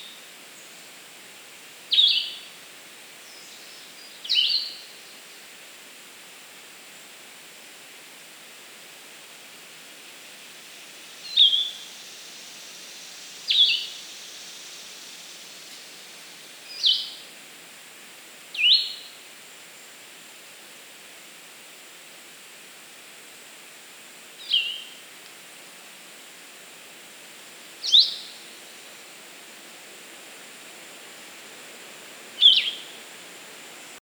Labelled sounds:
Blue-headed Vireo (Vireo solitarius)